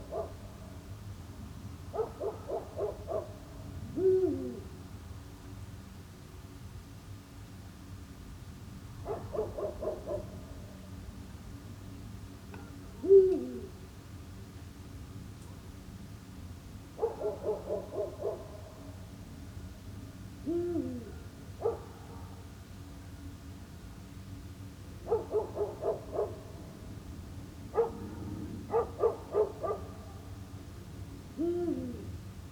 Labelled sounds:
Eurasian Eagle-Owl (Bubo bubo)